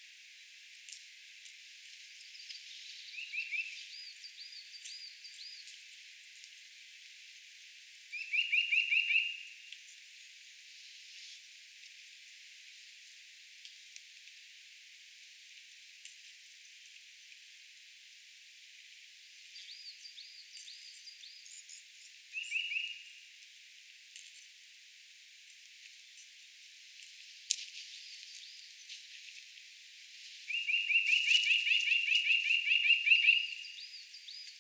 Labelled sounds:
Eurasian Nuthatch (Sitta europaea)
- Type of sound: call